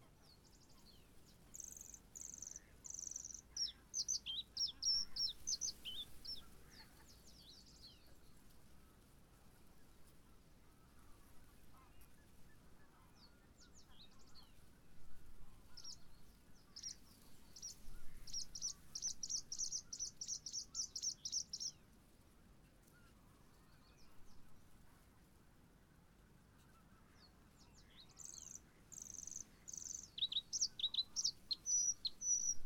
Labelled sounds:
Bluethroat (Luscinia svecica)
- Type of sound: song